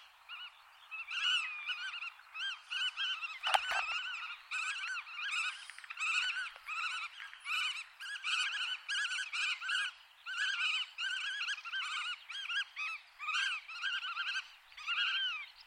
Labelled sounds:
Black-tailed Godwit (Limosa limosa)